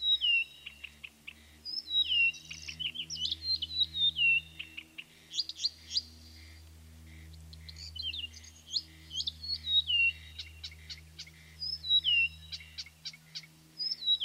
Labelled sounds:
Blyth's Reed Warbler (Acrocephalus dumetorum)
- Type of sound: song